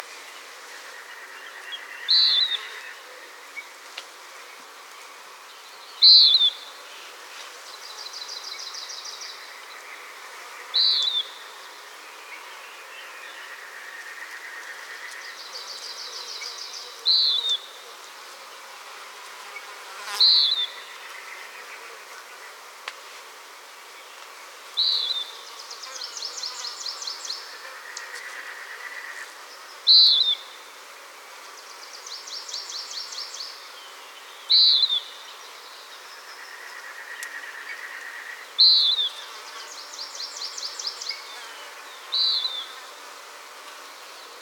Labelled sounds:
Western Wood Pewee (Contopus sordidulus)
- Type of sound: song
- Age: adult
- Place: Benson, Cochise County, Arizona, United States
- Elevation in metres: 1600
- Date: 2020-05-16 08:25